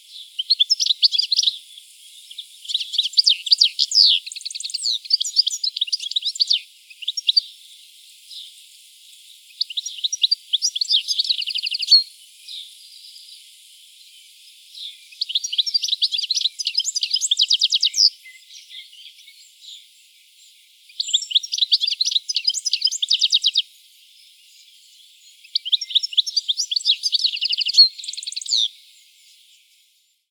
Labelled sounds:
European Goldfinch (Carduelis carduelis)
- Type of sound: song